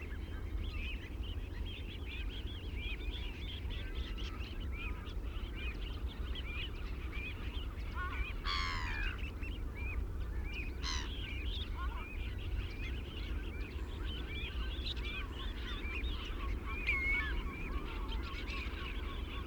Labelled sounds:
Black-headed Gull (Chroicocephalus ridibundus)
- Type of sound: call
- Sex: female, male
- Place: Suffolk Coastal District (near Gedgrave), Suffolk, England, United Kingdom
- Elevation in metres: 0
- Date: 2000-08-21 07:08
- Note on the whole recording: Black-headed gull calls soundscape ... not filtered ... parabolic ... recorded near to gull colony ... time edited